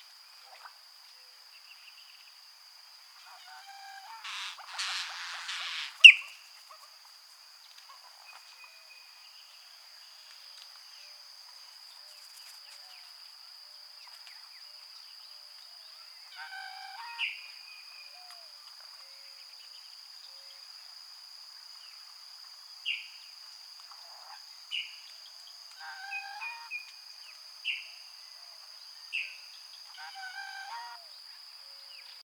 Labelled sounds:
Cuban Blackbird (Ptiloxena atroviolacea)
- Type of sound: call